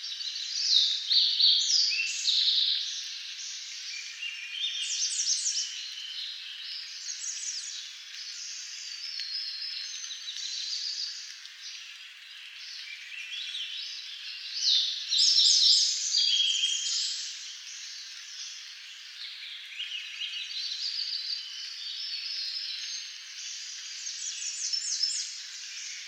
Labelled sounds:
Sooty Fox Sparrow (Passerella unalaschcensis)
- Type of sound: song